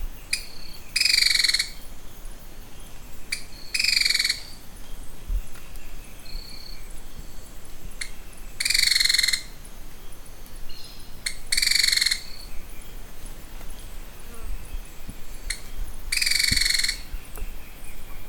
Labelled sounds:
Helmeted Pygmy Tyrant (Lophotriccus galeatus)